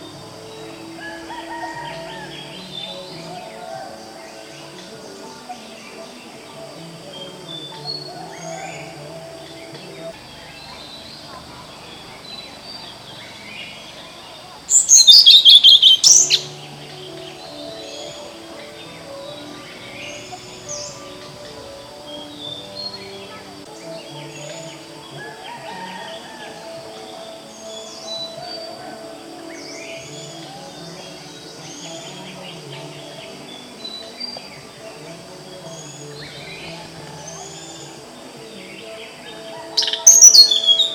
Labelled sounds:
Pale-chinned Blue Flycatcher (Cyornis poliogenys)
- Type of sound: song
- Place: Tatkon, Yamethin, Naypyidaw Union Territory, Myanmar
- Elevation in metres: 600
- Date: 2015-10-19 07:00